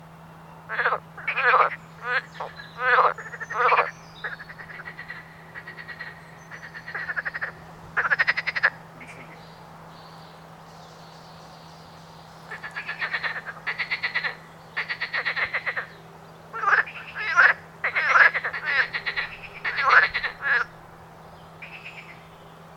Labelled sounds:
Marsh Frog (Pelophylax ridibundus)
- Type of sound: territorial call
- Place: Arrondissement de Digne-les-Bains (near Les Mées), Alpes-de-Haute-Provence, Provence-Alpes-Côte d'Azur, France
- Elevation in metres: 380
- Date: 2024-04-15 10:00